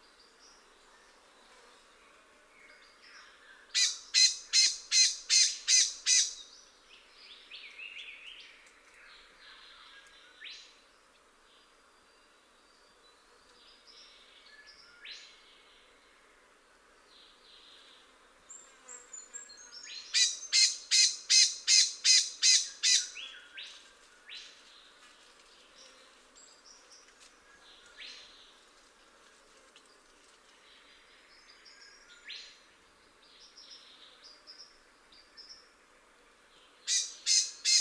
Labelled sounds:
Rufous Scrubbird (Atrichornis rufescens)
- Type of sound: song